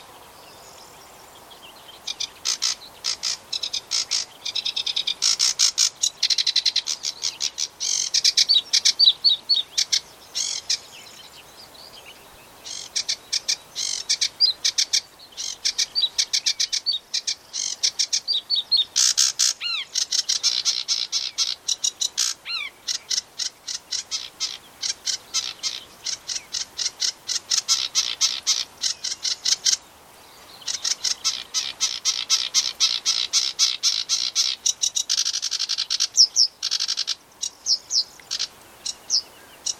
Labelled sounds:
Sedge Warbler (Acrocephalus schoenobaenus)
- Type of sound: song